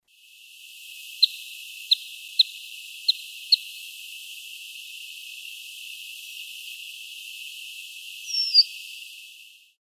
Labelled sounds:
Band-winged Nightjar (Systellura longirostris)
- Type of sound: flight call, subsong
- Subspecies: ruficervix
- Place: Pichincha: 1.5 km NW Papallacta Pass, Ecuador
- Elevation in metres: 3900
- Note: Moore et al. 2013: Bird Sounds of Ecuador DVD After whistled imitation